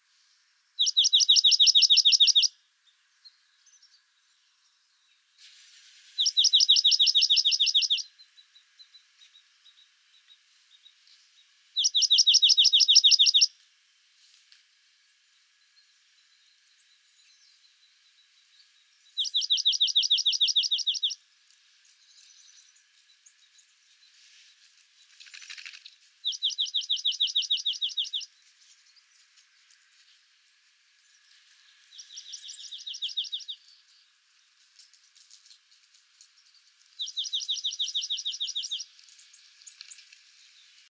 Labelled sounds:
Dark-eyed Junco (Junco hyemalis)
- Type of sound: song